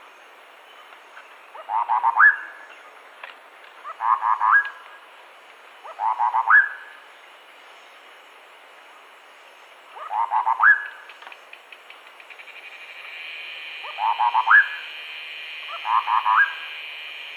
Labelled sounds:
White-browed Scimitar Babbler (Pomatorhinus schisticeps)